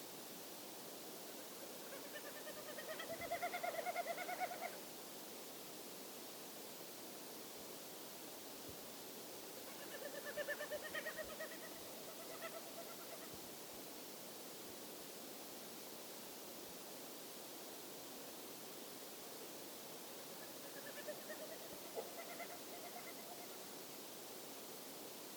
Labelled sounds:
Wilson's Snipe (Gallinago delicata)
- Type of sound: song